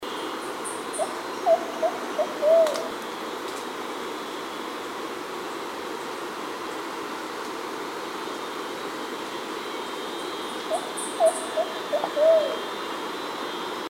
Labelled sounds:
Plumbeous Pigeon (Patagioenas plumbea)
- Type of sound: song
- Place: Itatiaia National Park. Agulhas Negras road, Brazil
- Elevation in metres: 1740
- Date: 2001-03-17 09:06